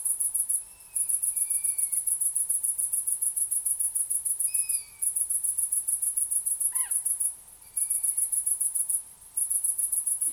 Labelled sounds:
Common Moorhen (Gallinula chloropus)
- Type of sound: nocturnal flight call
- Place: Guerfand, Saône-et-Loire, Bourgogne-Franche-Comté, France
- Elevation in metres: 200
- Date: 2021-07-29 00:30
- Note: First time I've heard this kind of call in NFC